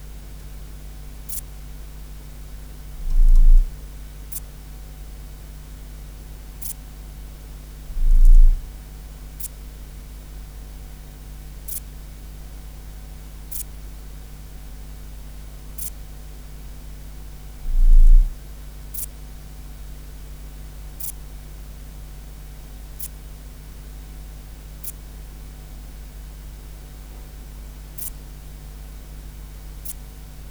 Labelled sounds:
Maquis Bush-cricket (Rhacocleis silvestrii)
- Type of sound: calling song